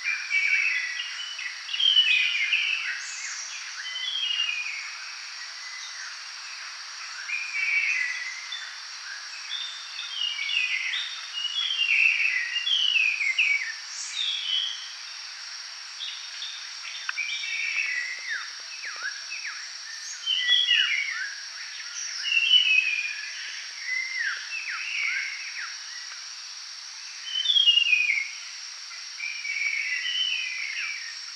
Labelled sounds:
Mangrove Blue Flycatcher (Cyornis rufigastra)